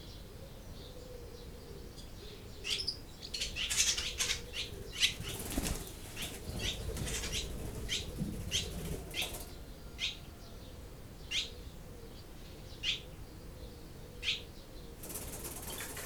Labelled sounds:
Barn Swallow (Hirundo rustica)
- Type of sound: call, wing beats
- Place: Ryedale District (near Helperthorpe), North Yorkshire, England, United Kingdom
- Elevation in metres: 80
- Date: 2014-06-26 05:45